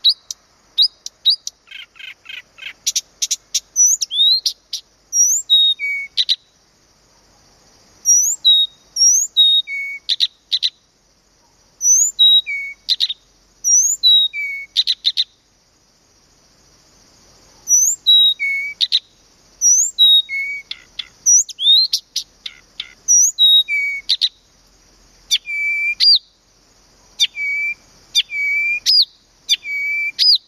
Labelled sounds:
Blyth's Reed Warbler (Acrocephalus dumetorum)